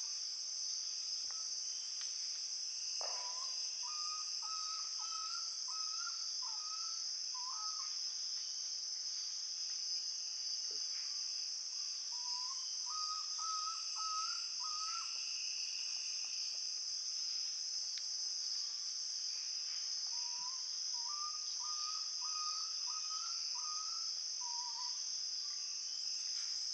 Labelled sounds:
Oriental Bay Owl (Phodilus badius)
- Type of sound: call